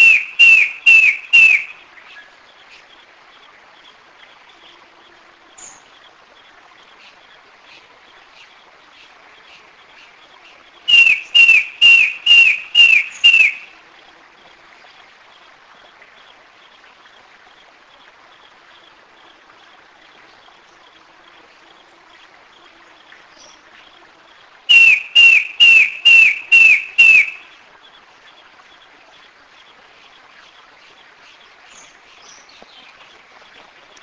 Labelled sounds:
Blue-lored Antbird (Percnostola immaculata)
- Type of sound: song